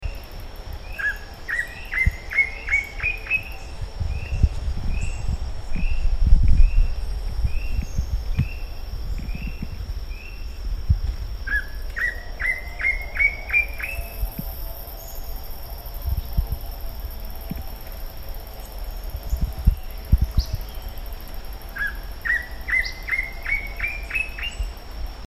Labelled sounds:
Black Antbird (Cercomacroides serva)
- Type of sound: song
- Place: Tunnel near Tarapoto, San Martin, Peru
- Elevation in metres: 1000
- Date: 2006-09-26 07:00